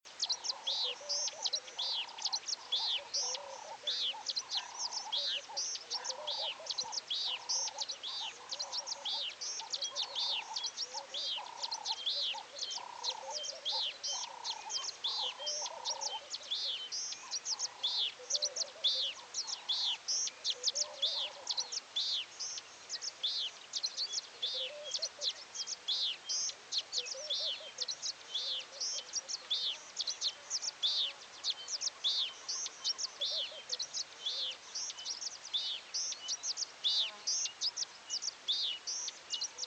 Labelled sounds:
Fawn-colored Lark (Calendulauda africanoides)
- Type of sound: song
- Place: Sandveld Nature Reserve, Hoopstad district, Free State, South Africa
- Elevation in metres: 1300
- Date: 1993-03-17 09:30
- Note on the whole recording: An adult bird singing while perched on the top of a 3 metre tall Camelthorn tree. This bird, which was carrying insect prey in its bill (and was thus probably feeding young in a nest under a grass tussock on the ground nearby) had been singing the typical song, but then switched over to this version of its song. Original recording analogue; converted to digital. Recording modified slightly, using high pass and low pass filtering, as well as slight amplification